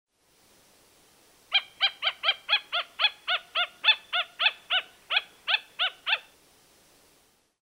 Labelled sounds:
White-backed Stilt (Himantopus melanurus)
- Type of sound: call
- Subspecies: melanurus
- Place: Estuario arroyo Maldonado, Maldonado, Uruguay
- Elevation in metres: 1